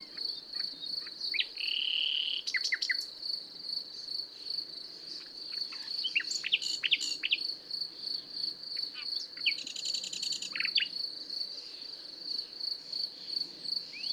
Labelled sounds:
Common Nightingale (Luscinia megarhynchos)
- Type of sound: song
- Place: Boulogne-sur-Gesse, Gers, Occitanie, France
- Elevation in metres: 260
- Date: 2018-05-20 20:00